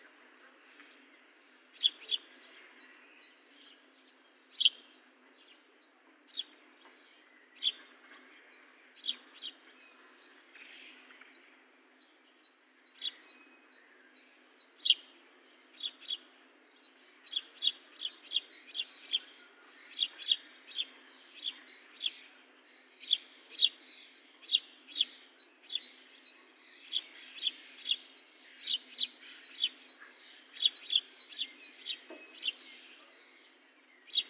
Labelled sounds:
House Sparrow (Passer domesticus)